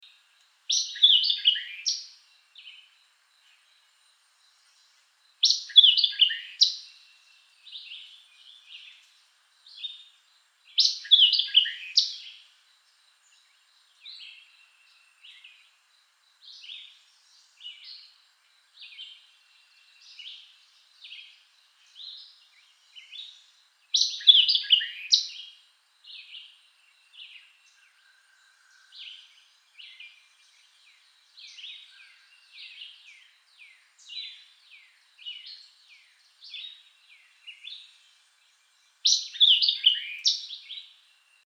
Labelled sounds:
White-eyed Vireo (Vireo griseus)
- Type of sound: song
- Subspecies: griseus
- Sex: male
- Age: adult
- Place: Pulltite Campground, Ozark National Scenic Riverways, Missouri, United States
- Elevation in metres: 240
- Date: 2023-05-21 16:48
- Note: about 5 m up in understory of deciduous forest